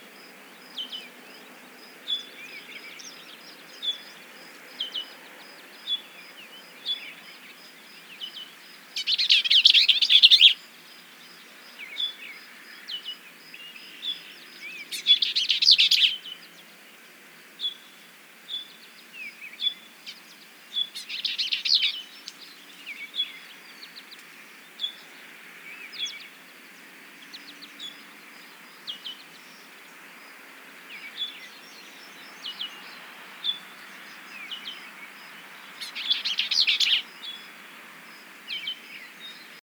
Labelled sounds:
Bell's Vireo (Vireo bellii)
- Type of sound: song